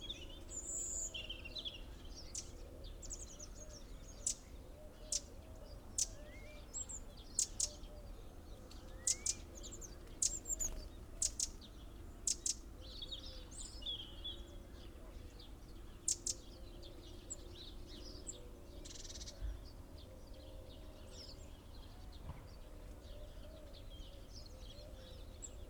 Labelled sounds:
Eurasian Wren (Troglodytes troglodytes)
- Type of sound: call
- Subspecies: troglodytes
- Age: adult
- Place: Ryedale District, (near Helperthorpe), North Yorkshire, England, United Kingdom
- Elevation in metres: 80
- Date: 2021-01-24 08:53
- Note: Wren call ... dpa 4060s clipped to twigs to Zoom H5 ... not edited ... background noise